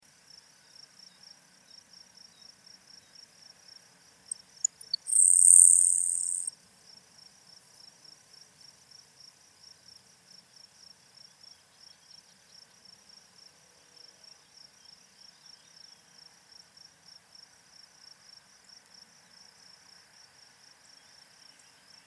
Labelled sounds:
Grasshopper Sparrow (Ammodramus savannarum)
- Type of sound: song
- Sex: male
- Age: adult
- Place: Woodmont Orchard Hollis, Hillsborough County, New Hampshire, United States
- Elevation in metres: 120
- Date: 2020-06-19 09:00